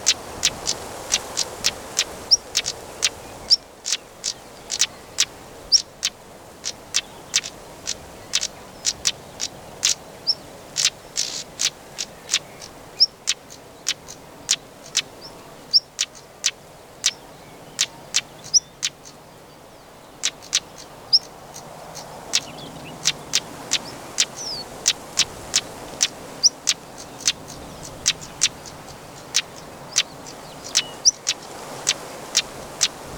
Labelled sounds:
European Stonechat (Saxicola rubicola)